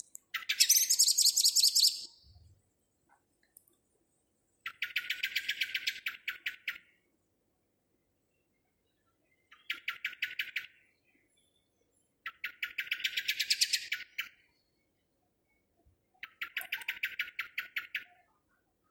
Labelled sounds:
Common Blackbird (Turdus merula)
- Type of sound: song